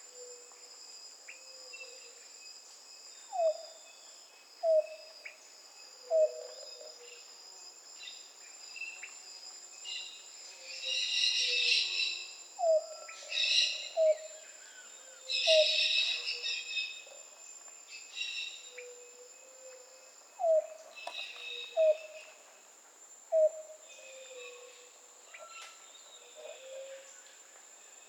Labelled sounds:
Amazonian Antpitta (Hylopezus berlepschi)
- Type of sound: song